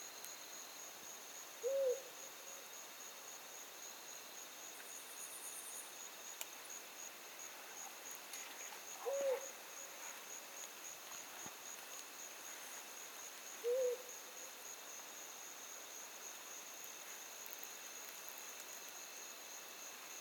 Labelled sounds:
Mottled Wood Owl (Strix ocellata)
- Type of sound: call